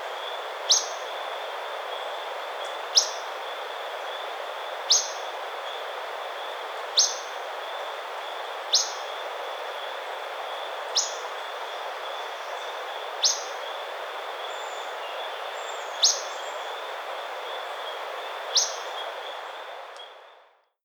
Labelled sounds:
Acadian Flycatcher (Empidonax virescens)
- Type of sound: call
- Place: Santuario de Flora y Fauna Otún-Quimbaya, Pereira, Risaralda, Colombia
- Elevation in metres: 1700
- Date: 2018-11-13 10:00